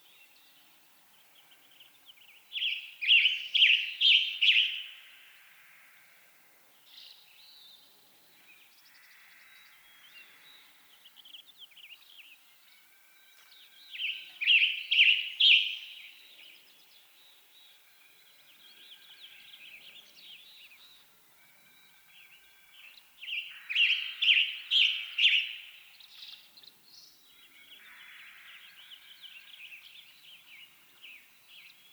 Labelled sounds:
Western Tanager (Piranga ludoviciana)
- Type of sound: song